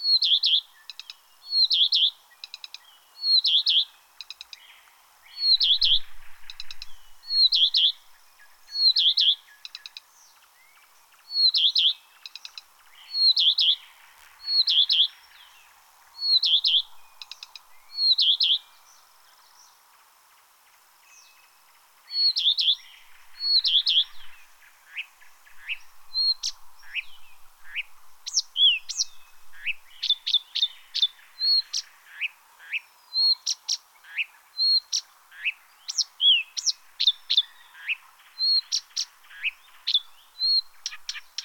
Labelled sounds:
Blyth's Reed Warbler (Acrocephalus dumetorum)